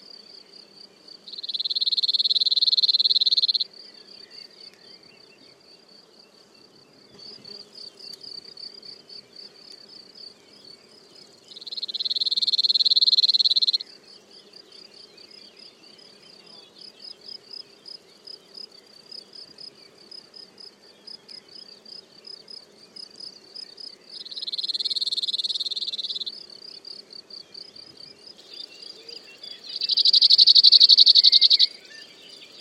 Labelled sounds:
Cirl Bunting (Emberiza cirlus)
- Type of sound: song